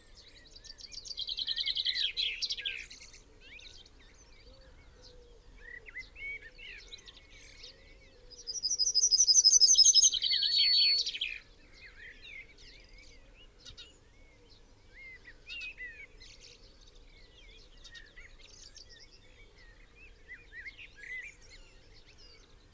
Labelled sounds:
Yellowhammer (Emberiza citrinella)